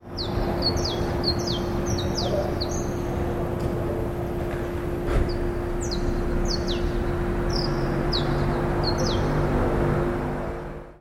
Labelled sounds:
Saffron Finch (Sicalis flaveola)
- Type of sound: song
- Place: Pereira, Pereira, Risaralda, Colombia
- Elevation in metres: 1400
- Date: 2018-05-05 03:30